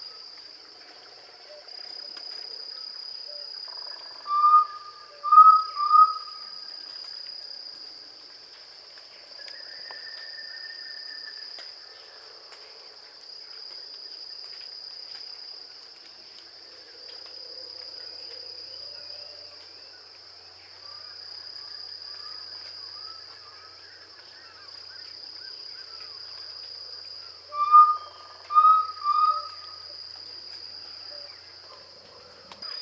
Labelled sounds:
Undulated Tinamou (Crypturellus undulatus)
- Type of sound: song